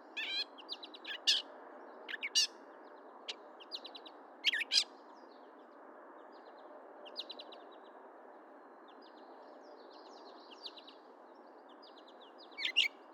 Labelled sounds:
Grey Catbird (Dumetella carolinensis)